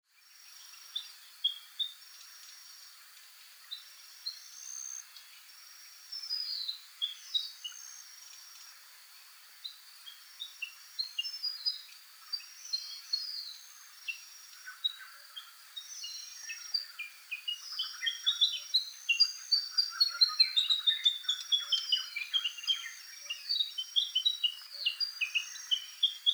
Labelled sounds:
Olive Sunbird (Cyanomitra olivacea)
- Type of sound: song
- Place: northern section along road, Kibale Forest, W Uganda, Uganda
- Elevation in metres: 1400
- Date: 2015-03-06 08:34